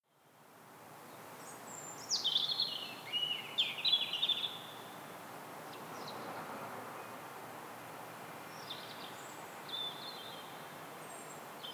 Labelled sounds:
European Robin (Erithacus rubecula)
- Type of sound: song
- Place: Vitry-sur-Seine, Val-de-Marne, Île-de-France, France
- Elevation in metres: 60
- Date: 2020-03-07 04:45